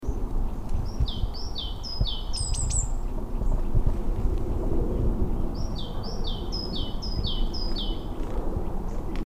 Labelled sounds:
Great Tit (Parus major)
- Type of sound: call
- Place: United Kingdom Acres Down site2, United Kingdom
- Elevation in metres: 85
- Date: 2012-01-28 14:00